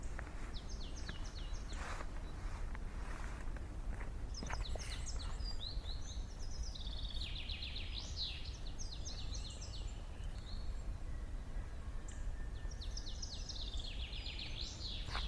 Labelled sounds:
Marsh Tit (Poecile palustris)
- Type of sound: imitation, song, subsong
- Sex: male
- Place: Spielplatz Mühltalstraße, Heidelberg, Germany
- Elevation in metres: 200
- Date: 2021-03-21 11:36